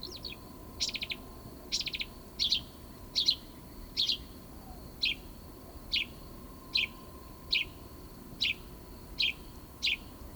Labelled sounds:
Marsh Warbler (Acrocephalus palustris)
- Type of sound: song